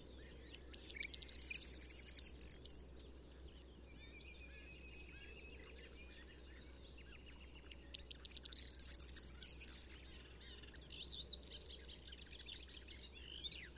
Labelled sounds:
Corn Bunting (Emberiza calandra)
- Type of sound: song